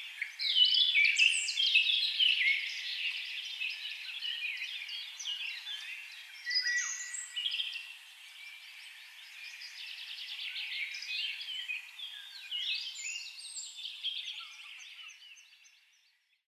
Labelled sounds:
Eurasian Golden Oriole (Oriolus oriolus)
- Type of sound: song